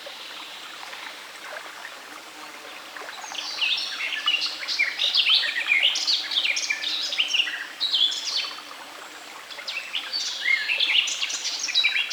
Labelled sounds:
Garden Warbler (Sylvia borin)
- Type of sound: song